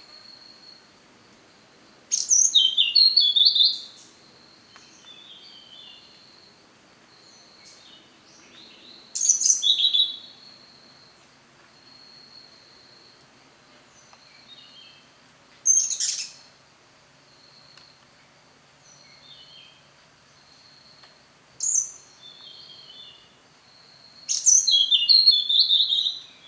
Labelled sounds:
Hainan Blue Flycatcher (Cyornis hainanus)
- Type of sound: song